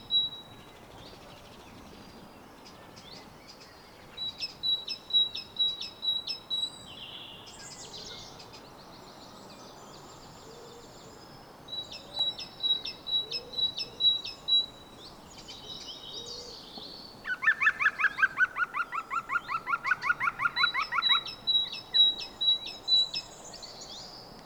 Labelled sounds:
European Green Woodpecker (Picus viridis)